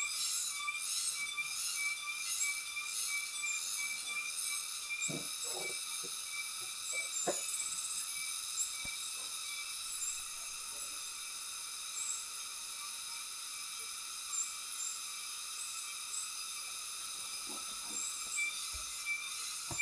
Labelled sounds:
Pygmy Swiftlet (Collocalia troglodytes)
- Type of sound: call